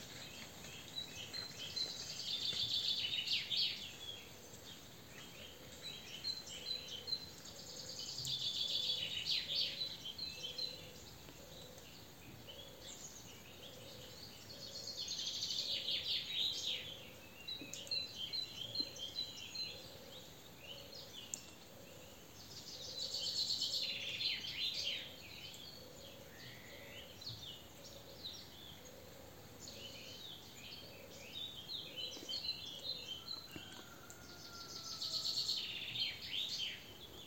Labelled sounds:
Common Chaffinch (Fringilla coelebs)
- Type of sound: song